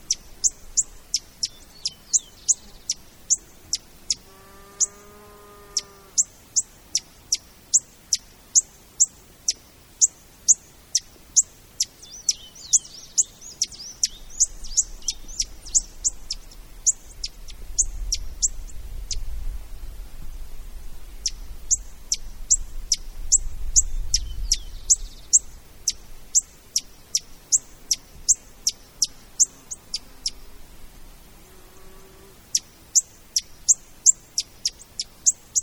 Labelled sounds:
White-vented Violetear (Colibri serrirostris)
- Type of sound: song